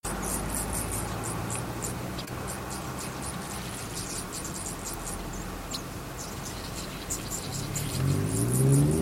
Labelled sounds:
Yellow-crowned Bishop (Euplectes afer)
- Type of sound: song
- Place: Hoopstad, Lejweleputswa, Free State, South Africa
- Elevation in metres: 1300
- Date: 2014-12-26 15:00
- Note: Flock of these birds seen singing from a small shrub by the roadside